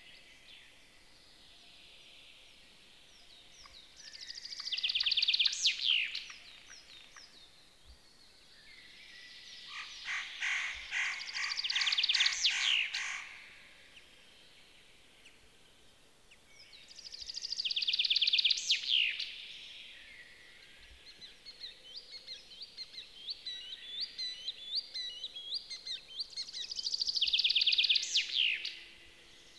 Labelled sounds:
Spotted Nutcracker (Nucifraga caryocatactes)